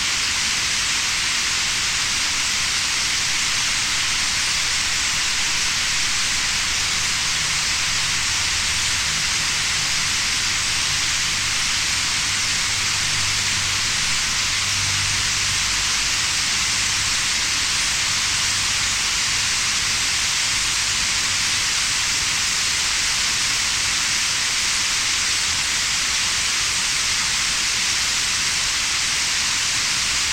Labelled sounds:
Common Starling (Sturnus vulgaris)